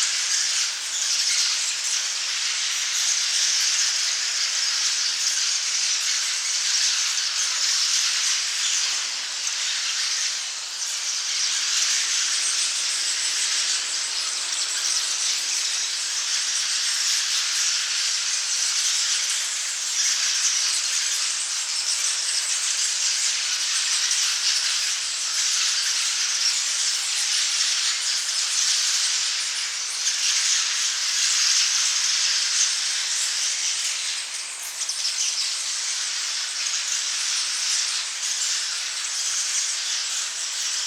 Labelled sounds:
Plume-toed Swiftlet (Collocalia affinis)